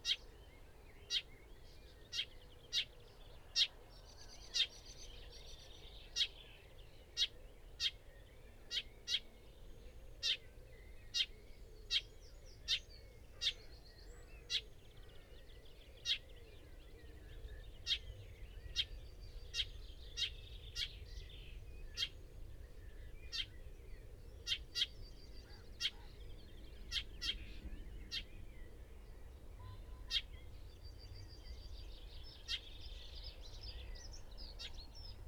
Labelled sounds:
Eurasian Tree Sparrow (Passer montanus)